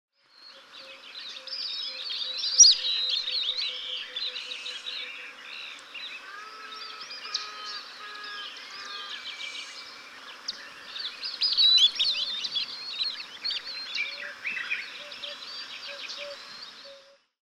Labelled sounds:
Böhm's Bee-eater (Merops boehmi)